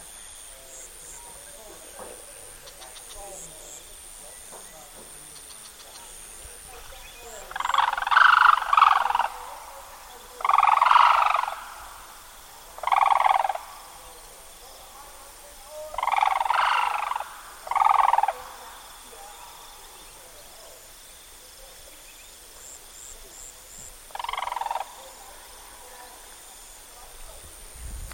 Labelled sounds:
Sarus Crane (Antigone antigone)
- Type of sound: call
- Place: Prey Veng, Cambodia
- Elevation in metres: 90
- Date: 2016-02-06 10:30